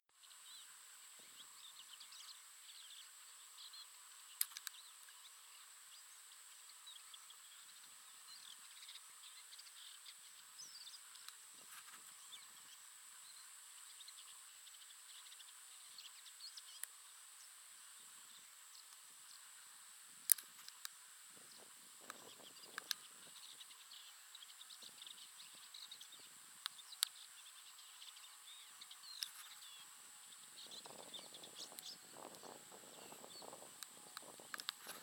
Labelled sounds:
Sykes's Warbler (Iduna rama)
- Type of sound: song, subsong
- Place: Madhure Kere, Bangalore Rural, Karnataka, India
- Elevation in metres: 850
- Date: 2016-10-22 09:00